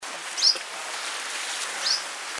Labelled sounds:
Akekee (Loxops caeruleirostris)
- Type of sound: call
- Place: Alaka'i Swamp trail, Kaua'i, Hawaii, United States
- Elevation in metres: 1100
- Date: 2014-04-08 10:00
- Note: Natural calls from a bird as it flew across (chased out by an Iiwi) and landed in canopy over us of low mostly-native forest on ridge. Wind. Talking edited out